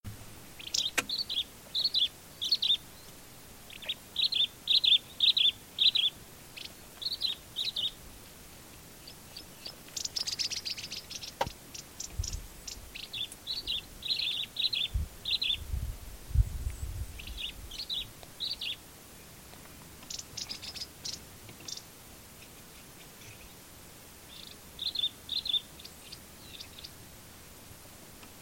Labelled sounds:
Long-billed Crombec (Sylvietta rufescens)
- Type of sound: song
- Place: Grahamstown, Western District, Eastern Cape, South Africa
- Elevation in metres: 550
- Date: 2016-01-09 10:30
- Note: Bird seen foraging in a small bush in summer